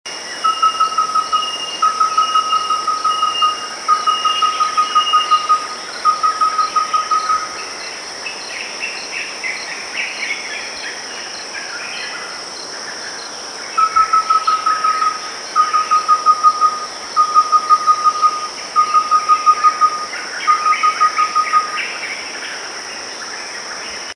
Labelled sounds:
Yellow-throated Tinkerbird (Pogoniulus subsulphureus)
- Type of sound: song
- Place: Buhoma2, Bwindi Impenetrable Forest, Uganda
- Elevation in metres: 1500
- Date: 2012-09-05 11:00